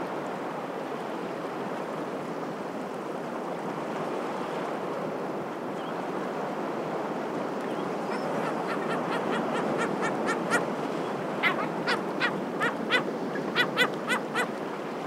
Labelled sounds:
Heermann's Gull (Larus heermanni)
- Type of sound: call